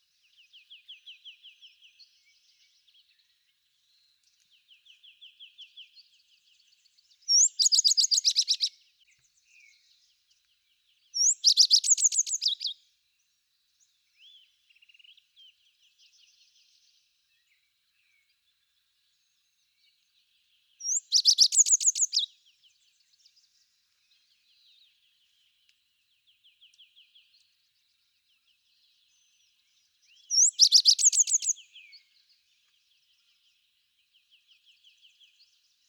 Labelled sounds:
Oaxaca Sparrow (Aimophila notosticta)
- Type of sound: song